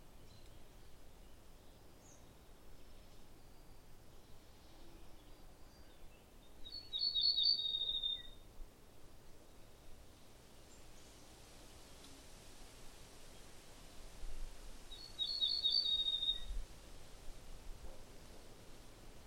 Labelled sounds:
Ortolan Bunting (Emberiza hortulana)
- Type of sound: song